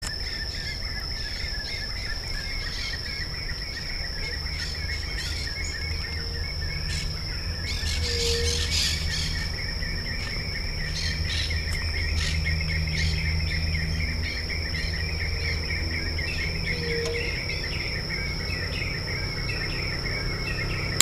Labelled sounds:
Black-fronted Nunbird (Monasa nigrifrons)
- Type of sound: song
- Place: Iporá, State of Goiás, Brazil
- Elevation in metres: 600
- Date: 2023-01-16 07:17
- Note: Royal Road. Semideciduous forest fragment